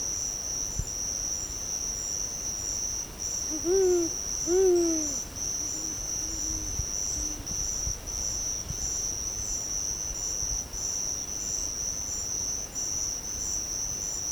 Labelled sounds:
Great Horned Owl (Bubo virginianus)
- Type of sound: song